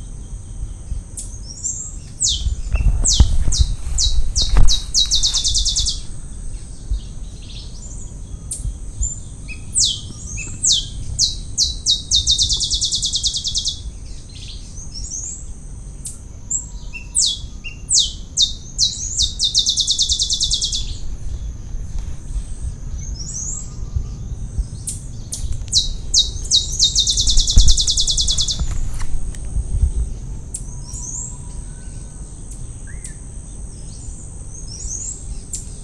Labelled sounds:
Olive Sparrow (Arremonops rufivirgatus)
- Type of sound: song